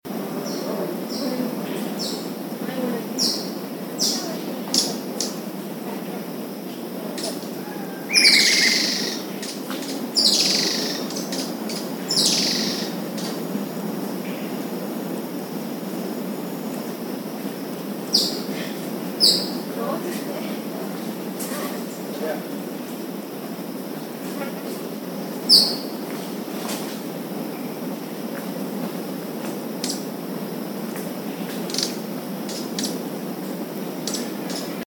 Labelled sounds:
American Pygmy Kingfisher (Chloroceryle aenea)
- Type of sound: song
- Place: Barra de Santiago, Jujutla, Ahuachapan, El Salvador
- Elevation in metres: 10
- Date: 2014-05-15 10:30